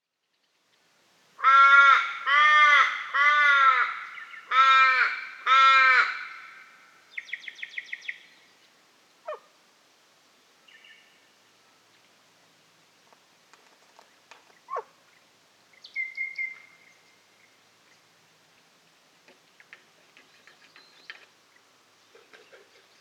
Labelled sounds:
Australian Raven (Corvus coronoides)
- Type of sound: call
- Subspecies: perplexus
- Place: Mount Gibson Sanctuary, Western Australia, Australia
- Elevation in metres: 340
- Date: 2017-08-04 07:00